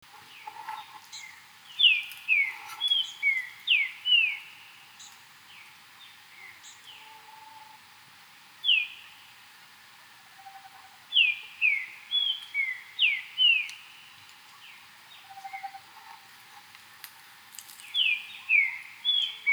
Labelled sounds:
Green-winged Saltator (Saltator similis)
- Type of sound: dawn song, song
- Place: Caconde, São Paulo, Brazil
- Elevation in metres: 900
- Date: 2020-08-26 06:30
- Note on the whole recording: FCF 02876